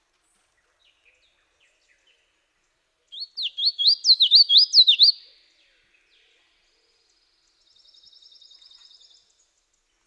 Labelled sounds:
Bahama Yellowthroat (Geothlypis rostrata)